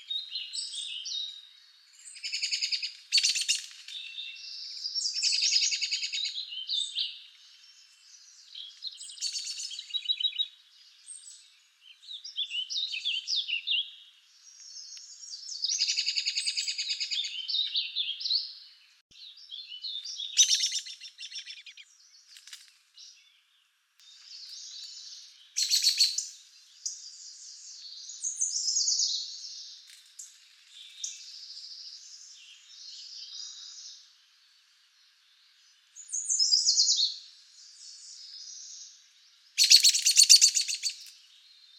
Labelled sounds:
American Robin (Turdus migratorius)
- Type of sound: call